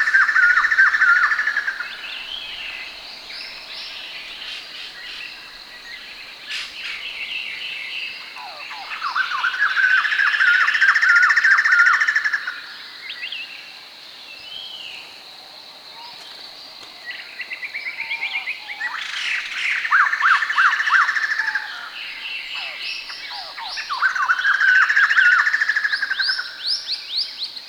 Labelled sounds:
White-crested Laughingthrush (Garrulax leucolophus)
- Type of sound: song